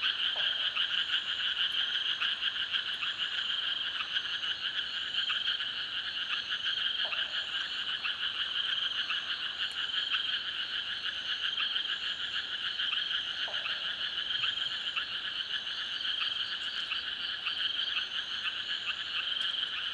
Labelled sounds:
Broad-palmed Frog (Litoria latopalmata)
- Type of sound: advertisement call